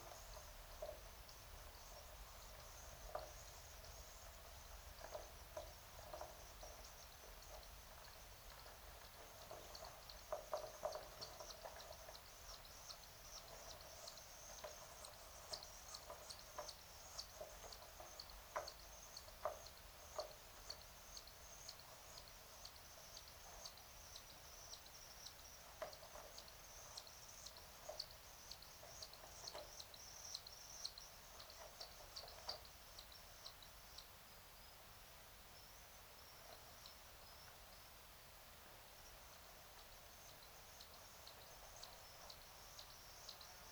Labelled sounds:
White-rumped Swift (Apus caffer)
- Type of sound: begging call
- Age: adult, juvenile
- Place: Córdoba (near Santa María de Trassierra), Córdoba, Andalucía, Spain
- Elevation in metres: 360
- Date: 2021-08-06
- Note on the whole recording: Ubicación exacta no revelada por seguridad de las aves. esta pareja de vencejo cafre está criando en un nido usurpado de golondrina dáurica que se ubica en un túnel de drenaje de carretera. El hábitat consiste en una zona de sierra escarpada y rocosa parcialmente cubierta de pinos, encinas y matorral mediterráneo. Uno de los adultos entra a alimentar a los pollos y además de las llamadas de petición de éstos podemos oír el zumbido de las alas del progenitor al entrar y salir del nido